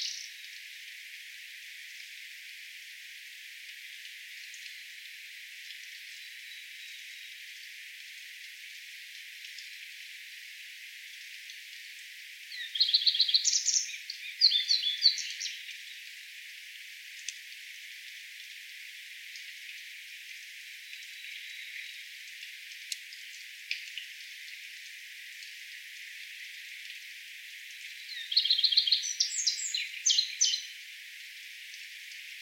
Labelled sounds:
Common Redstart (Phoenicurus phoenicurus)